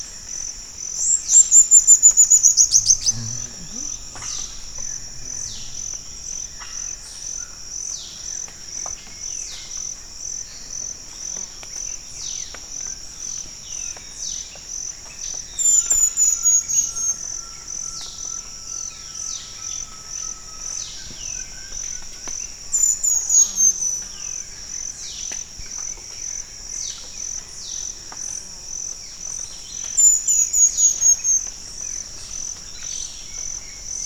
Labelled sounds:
White-eyed Stipplethroat (Epinecrophylla leucophthalma)
- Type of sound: song
- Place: CICRA, PE, Peru
- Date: 2007-04-12 07:50